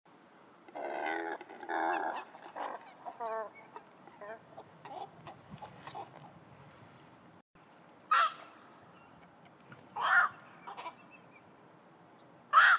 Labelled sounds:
Black-crowned Night Heron (Nycticorax nycticorax)
- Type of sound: call
- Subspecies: hoactli
- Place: San José del Cabo, Los Cabos, Baja California Sur, Mexico
- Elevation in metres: 20
- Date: 2019-02-22 09:56
- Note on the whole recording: guttural calls of interacting immatures; then interval shortened at 0:08, and calls and interaction of more than a dozen roosting birds